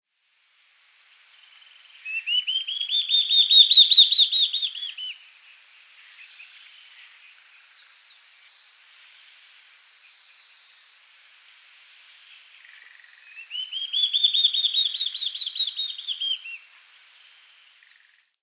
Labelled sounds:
Large-tailed Antshrike (Mackenziaena leachii)
- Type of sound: song
- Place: Paraguay PN Ybyturuzu, Central, Paraguay
- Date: 2000-08-17